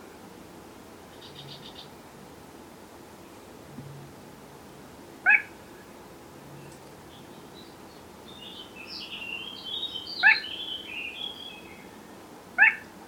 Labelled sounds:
Little Crake (Zapornia parva)
- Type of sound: song